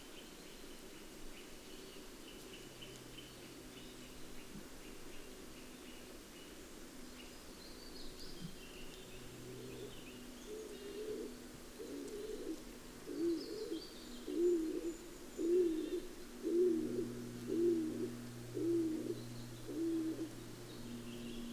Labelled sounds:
Stock Dove (Columba oenas)
- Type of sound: song